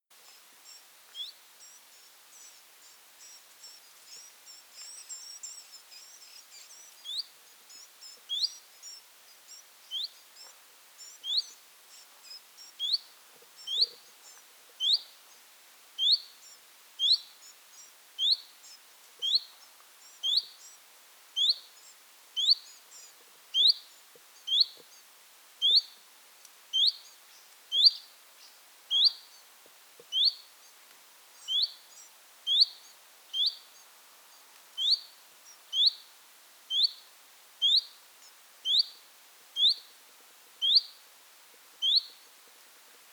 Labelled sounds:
Common Chiffchaff (Phylloscopus collybita)
- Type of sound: begging call, call
- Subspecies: collybita
- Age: juvenile
- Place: Volvic, Puy-de-Dôme, Auvergne-Rhône-Alpes, France
- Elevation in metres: 550
- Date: 2019-08-13 19:30
- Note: Adult foraging in the brushes whilst its young are begging nearby. Background sounds: handling noises Distance: >3m Equipment: Tascam DR-100mkIII + Sennheiser ME66/K6 + Rycote Super Softie Edits: -6dB high-pass filter at 2000Hz